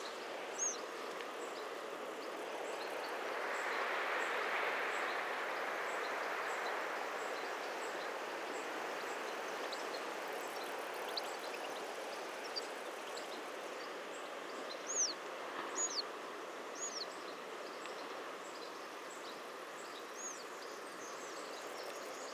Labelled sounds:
Western Marsh Harrier (Circus aeruginosus)
- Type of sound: flight call
- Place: Ouessant, Finistère, Bretagne, France
- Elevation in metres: 30
- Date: 2020-08-18 08:00